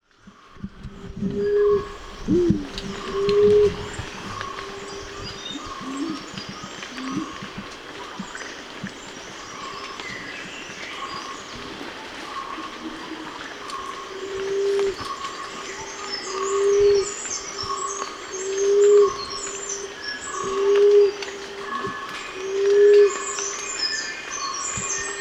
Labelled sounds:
Common Emerald Dove (Chalcophaps indica)
- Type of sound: call
- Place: Kannur (near Aralam), Kerala, India
- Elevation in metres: 100
- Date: 2023-03-11 07:00